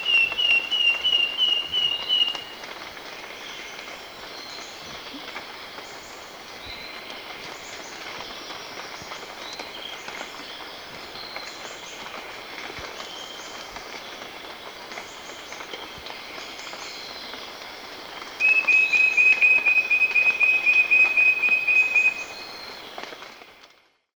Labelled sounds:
Wing-banded Wren (Microcerculus bambla)
- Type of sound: song